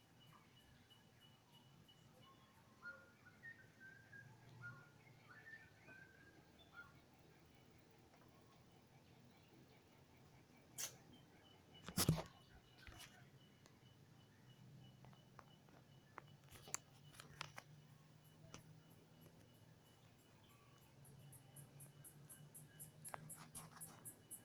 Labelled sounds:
Grey Butcherbird (Cracticus torquatus)
- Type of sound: song